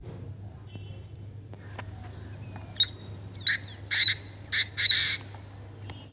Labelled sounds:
Painted Francolin (Francolinus pictus)
- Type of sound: call, song
- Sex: male
- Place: Thane, Maharashtra, India
- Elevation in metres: 60
- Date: 2016-10-16 9:00